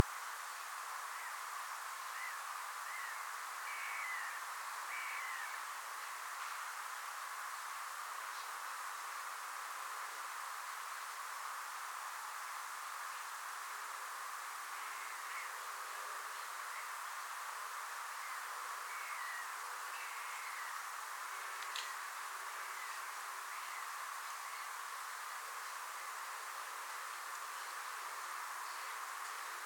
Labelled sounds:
Black-headed Gull (Chroicocephalus ridibundus)
- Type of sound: flight call
- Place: Maarn, Utrechtse Heuvelrug, Utrecht, Netherlands
- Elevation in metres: 10
- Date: 2019-03-20 21:00